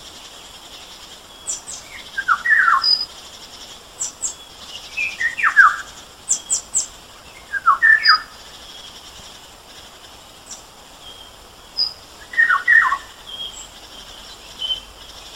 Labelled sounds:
Eurasian Golden Oriole (Oriolus oriolus)
- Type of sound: song